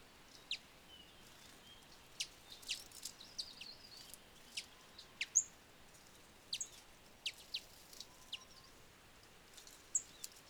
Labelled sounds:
White-throated Bushtit (Aegithalos niveogularis)
- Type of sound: call